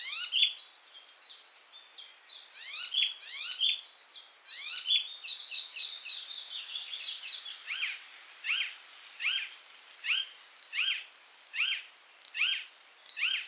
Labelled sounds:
Icterine Warbler (Hippolais icterina)